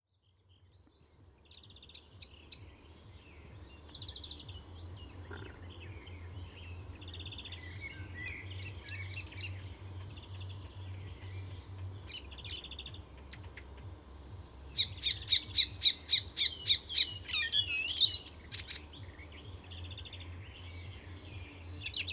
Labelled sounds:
Icterine Warbler (Hippolais icterina)
- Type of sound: song
- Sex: male
- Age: adult
- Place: Fysingen, Sigtuna Municipality, Stockholms län, Sweden
- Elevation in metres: 0
- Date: 2023-05-21 12:00